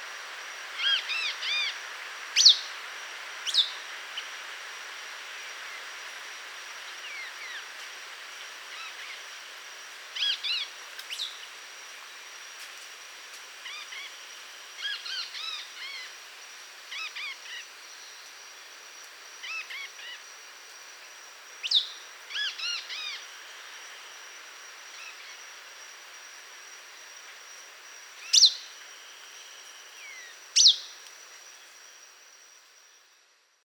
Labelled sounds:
Alagoas Antwren (Myrmotherula snowi)
- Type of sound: call
- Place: Estação Ecológica de Murici, Alagoas, Brazil
- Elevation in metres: 550
- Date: 2004-03-19 08:40
- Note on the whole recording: Humid forest. Two birds present in lower midstorey but only female seen. These are Calls A, B and C in our DVD-ROM 'Birds of Brazil'. Sharp calls (B) were by the female, the descending three-note calls (A) by the unseen bird, presumably the male